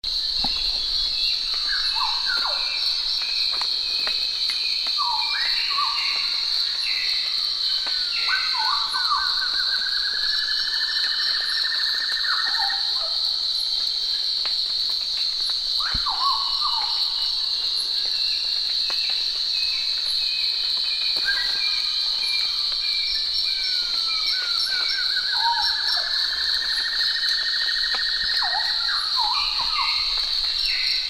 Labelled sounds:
Hooded Butcherbird (Cracticus cassicus)
- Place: Waigeo Selatan, Raja Ampat Regency, West Papua, Indonesia
- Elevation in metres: 20
- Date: 2022-10-19 08:00